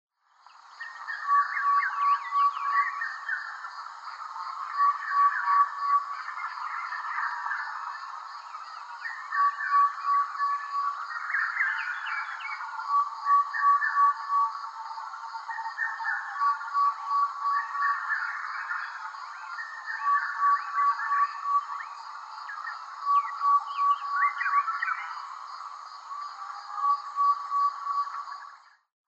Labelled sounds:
White-spotted Flufftail (Sarothrura pulchra)
- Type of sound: song
- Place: Mad Man's crossing, Jimbe drainage, North-western province, Zambia
- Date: 2019-09-22 17:30